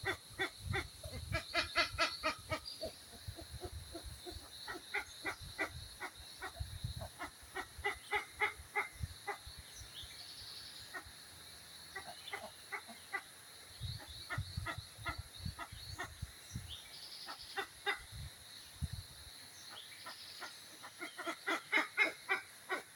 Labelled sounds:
Boat-billed Heron (Cochlearius cochlearius)
- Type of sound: song